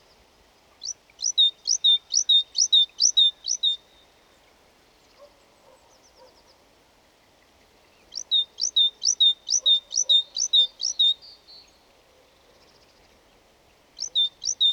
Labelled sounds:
Great Tit (Parus major)
- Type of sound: song